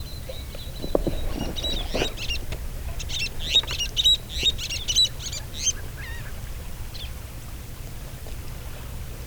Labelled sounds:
Least Tern (Sternula antillarum)
- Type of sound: call, flight call
- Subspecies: browni
- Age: adult
- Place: Paredones, Ahome, Sinaloa, Mexico
- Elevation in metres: 0
- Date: 2020-04-18 09:00